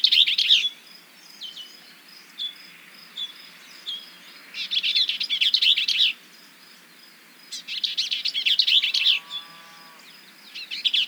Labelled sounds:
Bell's Vireo (Vireo bellii)
- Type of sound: song